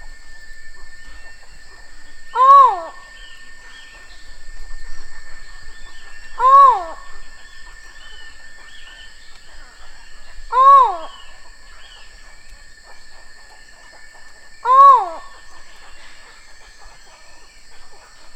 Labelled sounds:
Collared Forest Falcon (Micrastur semitorquatus)
- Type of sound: song